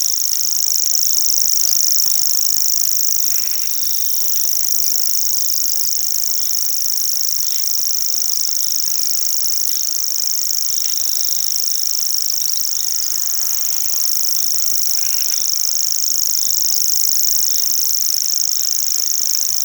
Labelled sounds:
Common Grasshopper Warbler (Locustella naevia)
- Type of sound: song